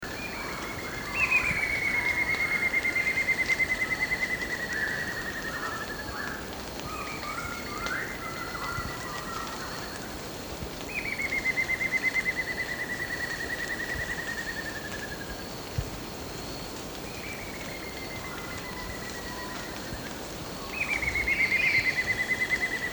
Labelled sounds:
Brown-headed Paradise Kingfisher (Tanysiptera danae)
- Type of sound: song
- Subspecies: danae
- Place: Varirata National Park, National Capital District, Papua New Guinea
- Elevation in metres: 800
- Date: 1994-04-03